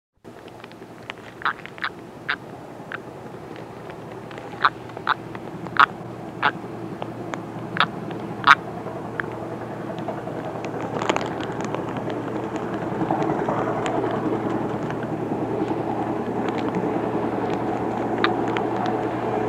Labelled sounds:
Dendropsophus marmoratus
- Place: Los Rios, Montalvo, Ecuador
- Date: 1983-08-13 08:15
- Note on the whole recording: Recorded while specimen was in a plastic bag. The spoken text of Hoogmoed has been pasted behind the sound fragment. ID by Hoogmoed: Hyla marmorata